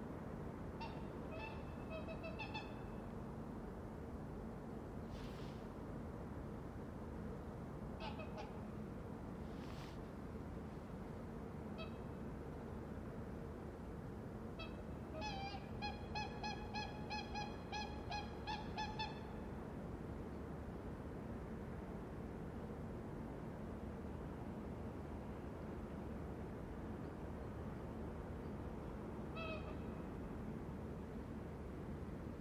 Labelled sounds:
Whooper Swan (Cygnus cygnus)
- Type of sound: song